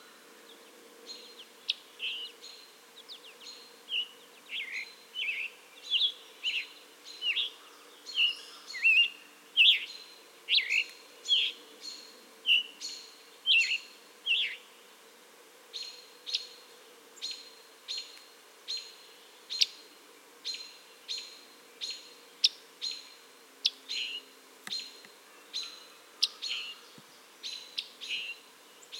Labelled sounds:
Scarlet Tanager (Piranga olivacea)